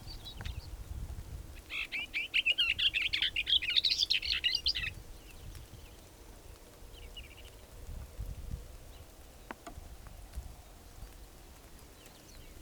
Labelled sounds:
Booted Warbler (Iduna caligata)
- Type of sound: song